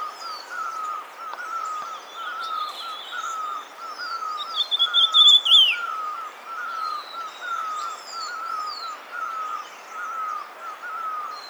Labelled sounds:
Rufous Sibia (Heterophasia capistrata)
- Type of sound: song